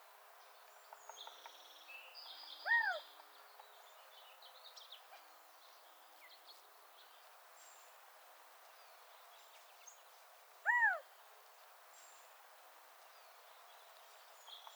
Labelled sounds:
California Quail (Callipepla californica)
- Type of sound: call